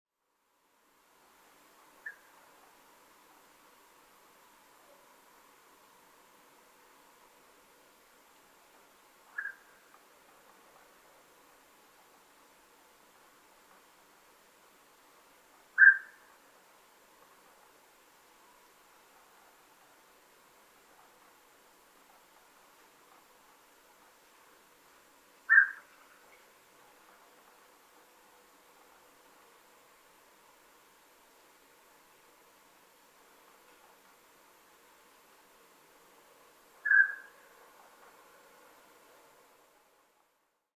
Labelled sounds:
Black-crowned Night Heron (Nycticorax nycticorax)
- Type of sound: nocturnal flight call
- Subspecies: nycticorax
- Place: Tianlin Community, Shanghai, China
- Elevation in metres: 10
- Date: 2022-05-16 01:30